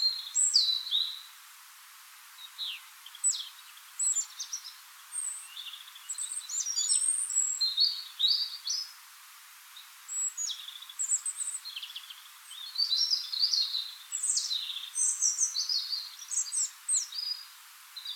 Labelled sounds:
European Robin (Erithacus rubecula)